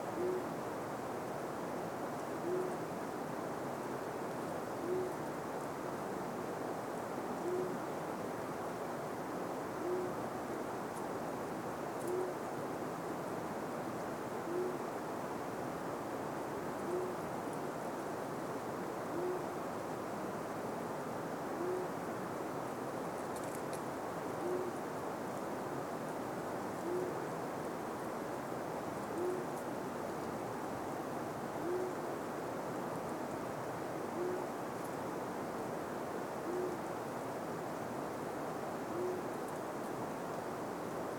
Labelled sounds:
Long-eared Owl (Asio otus)
- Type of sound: song